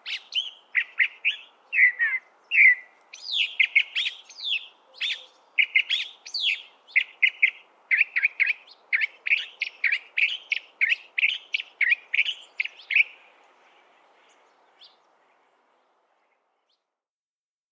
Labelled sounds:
California Thrasher (Toxostoma redivivum)